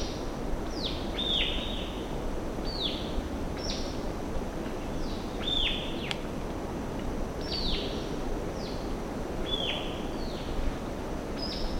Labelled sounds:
White-capped Tanager (Sericossypha albocristata)
- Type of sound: song